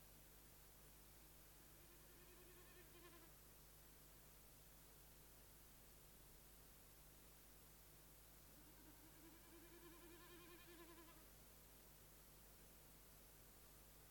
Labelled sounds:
Common Snipe (Gallinago gallinago)
- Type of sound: drumming
- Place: Rùm, Highland Council, Scotland, United Kingdom
- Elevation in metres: 10
- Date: 2021-04-25 02:09